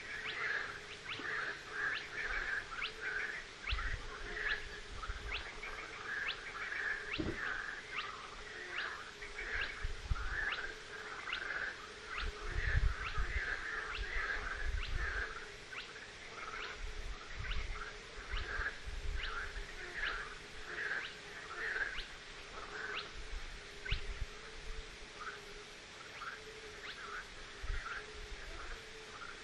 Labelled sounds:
Spotted Crake (Porzana porzana)
- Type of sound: song